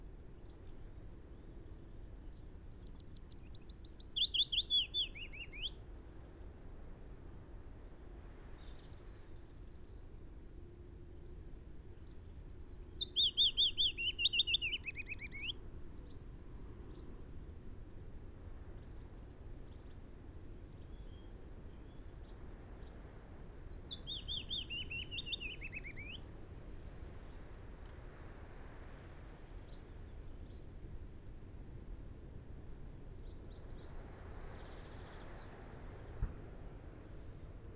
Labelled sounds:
Willow Warbler (Phylloscopus trochilus)
- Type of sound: song
- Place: Ryedale District (near West Lutton), North Yorkshire, England, United Kingdom
- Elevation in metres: 100
- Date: 2016-05-03 07:11